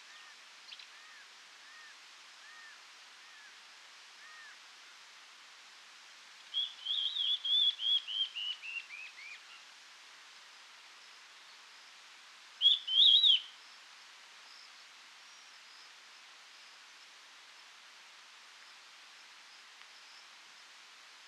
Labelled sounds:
Stripe-backed Antbird (Myrmorchilus strigilatus)